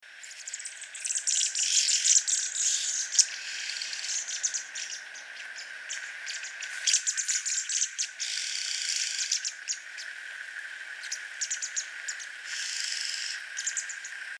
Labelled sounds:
Red-billed Oxpecker (Buphagus erythrorynchus)
- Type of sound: call
- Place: Lake Manyara NP various locations, Babati, Arusha Region, Tanzania
- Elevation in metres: 1000
- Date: 2017-10-31 12:41